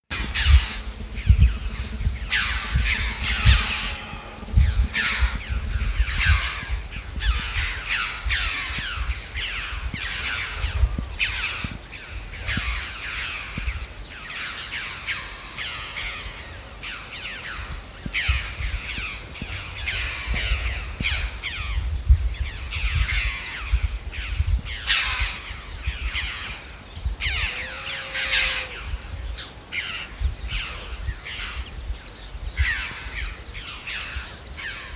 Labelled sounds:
Red-billed Chough (Pyrrhocorax pyrrhocorax)
- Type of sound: flight call
- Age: adult
- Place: Montejaque (Carril Llanos de Líbar), Málaga, Andalucía, Spain
- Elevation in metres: 900
- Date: 2019-10-07 10:30
- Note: Varias aves en vuelo